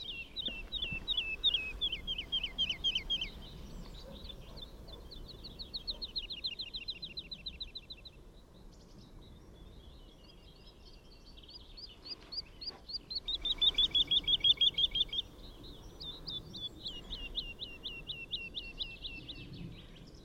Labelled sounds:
Woodlark (Lullula arborea)
- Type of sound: song